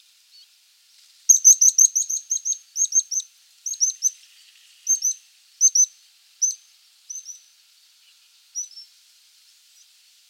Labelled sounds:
Common Sandpiper (Actitis hypoleucos)
- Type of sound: call
- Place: Nordfriesland (near Reußenköge), Schleswig-Holstein, Germany
- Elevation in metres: 0
- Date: 2018-09-17 07:30